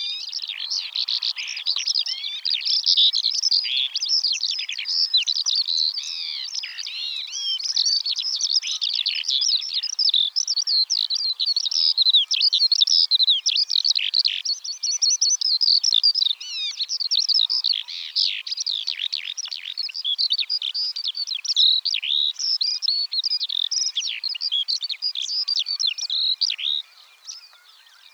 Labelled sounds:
Eurasian Skylark (Alauda arvensis)
- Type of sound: song